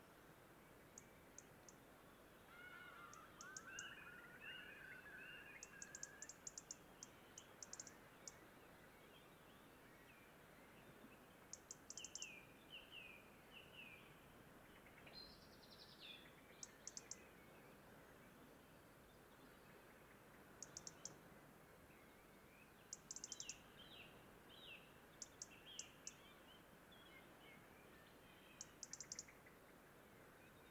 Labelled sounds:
European Robin (Erithacus rubecula)
- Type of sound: call
- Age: adult
- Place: Kinloch, Isle of Rum, Scotland, United Kingdom
- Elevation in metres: 10
- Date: 2021-04-02 05:56